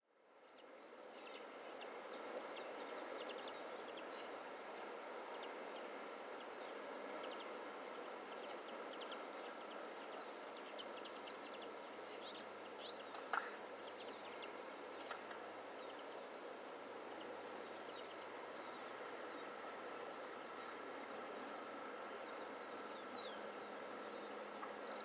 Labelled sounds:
Bohemian Waxwing (Bombycilla garrulus)
- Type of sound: flight call
- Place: Landsort, Nynäshamn Municipality, Stockholms län, Sweden
- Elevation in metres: 10
- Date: 2022-10-30 09:00